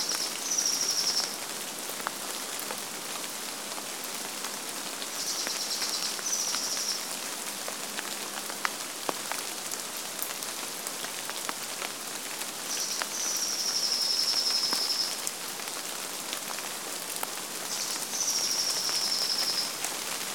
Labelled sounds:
Yellowhead (Mohoua ochrocephala)
- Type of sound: call